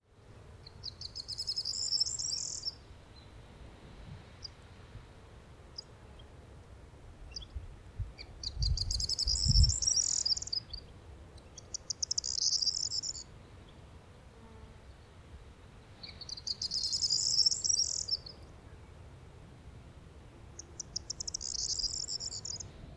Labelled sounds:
Corn Bunting (Emberiza calandra)
- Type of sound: song
- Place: Messinia, Peloponnese, Peloponnisos Dytiki Ellada ke Ionio, Greece
- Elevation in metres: 0
- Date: 2017-03-21 09:00